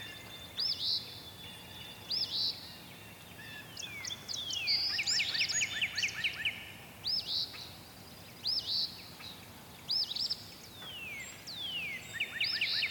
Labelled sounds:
Eastern Phoebe (Sayornis phoebe)
- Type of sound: song
- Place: Hollis, Hillsborough County, New Hampshire, United States
- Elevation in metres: 70
- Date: 2018-04-14 06:30